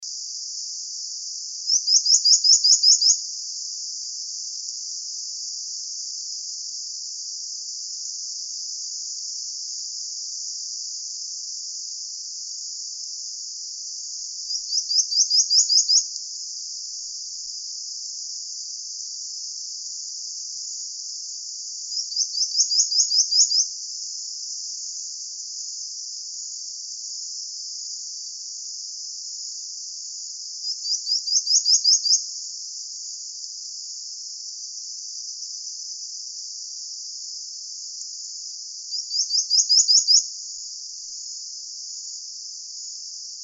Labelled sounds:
Creamy-bellied Gnatcatcher (Polioptila lactea)
- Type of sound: song
- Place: Rio Carreiro, Dois Lajeados, Rio Grande do Sul, Brazil
- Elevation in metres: 450
- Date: 2009-09-15